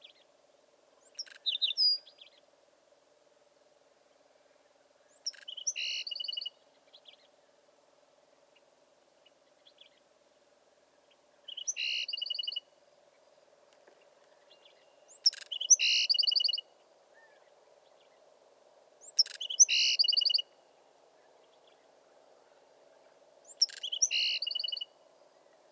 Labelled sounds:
Black-throated Sparrow (Amphispiza bilineata)
- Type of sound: dawn song